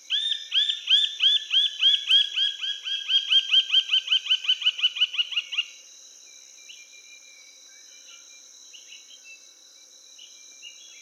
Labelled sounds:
Bay Woodpecker (Blythipicus pyrrhotis)
- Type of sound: song